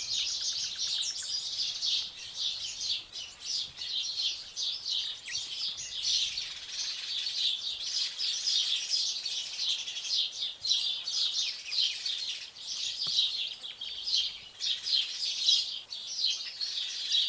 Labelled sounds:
House Sparrow (Passer domesticus)